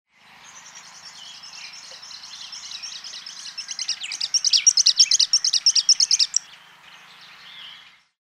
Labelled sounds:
Plain-mantled Tit-Spinetail (Leptasthenura aegithaloides)